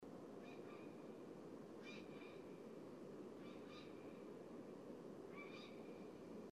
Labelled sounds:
Grey Heron (Ardea cinerea)
- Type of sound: flight call, nocturnal flight call
- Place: Gent, Oost-Vlaanderen, Vlaanderen, Belgium
- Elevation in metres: 10
- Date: 2020-09-18 01:00